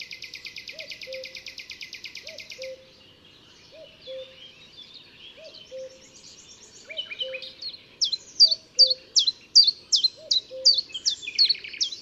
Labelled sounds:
Common Chiffchaff (Phylloscopus collybita)
- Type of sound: song